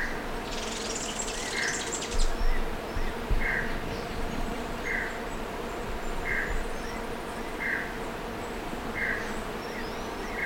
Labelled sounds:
Tawny-breasted Tinamou (Nothocercus julius)